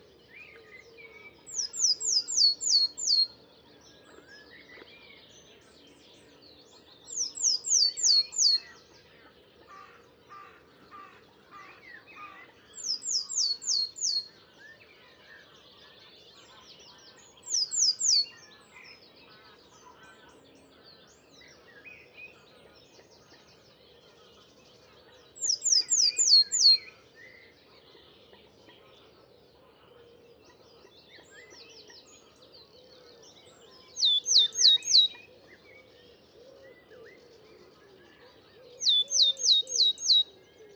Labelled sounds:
Willow Tit (Poecile montanus)
- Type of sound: song
- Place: Wheldrake Ings NR, York, England, United Kingdom
- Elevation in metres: 10
- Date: 2023-04-17 06:00